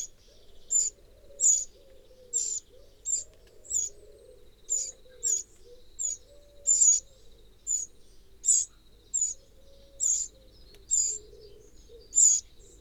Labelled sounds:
Eurasian Wren (Troglodytes troglodytes)